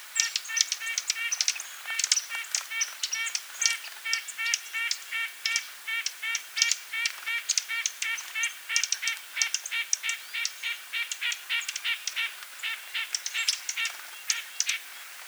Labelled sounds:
Dark-eyed Junco (Junco hyemalis)